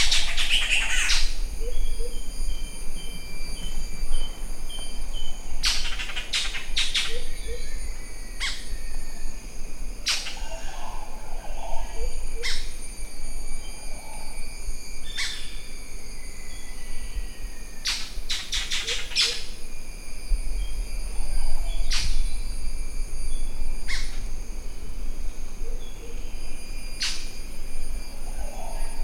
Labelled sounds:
Black-headed Saltator (Saltator atriceps)
- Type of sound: call
- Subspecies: suffuscus
- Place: Rufino Hernández, San Andres Tuxtla, Veracruz, Mexico
- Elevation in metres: 140
- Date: 2007-06-06 16:30